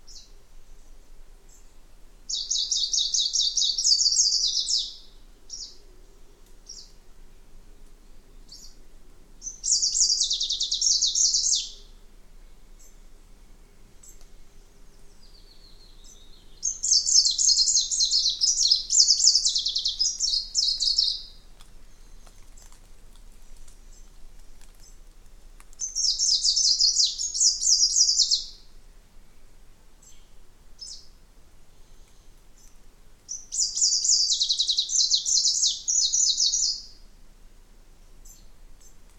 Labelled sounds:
Greenish Warbler (Phylloscopus trochiloides)
- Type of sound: song